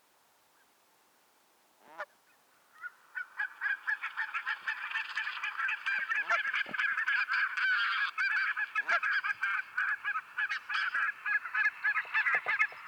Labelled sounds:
Barnacle Goose (Branta leucopsis)